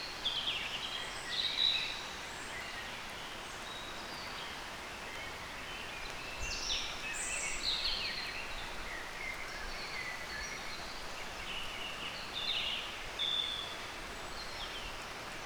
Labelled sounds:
European Robin (Erithacus rubecula)
- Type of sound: song